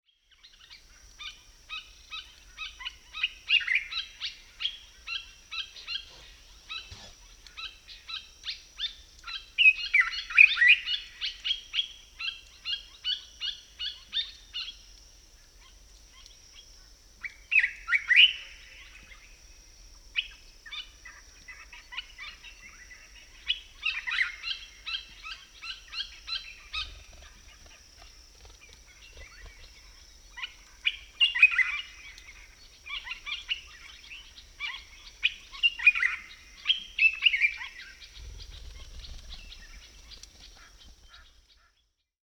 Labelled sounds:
Dark-capped Bulbul (Pycnonotus tricolor)
- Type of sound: call, song
- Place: Makhado Local Municipality (near Louis Trichardt), Vhembe District Municipality, Limpopo, South Africa
- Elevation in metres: 1100
- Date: 2023-09-02 17:00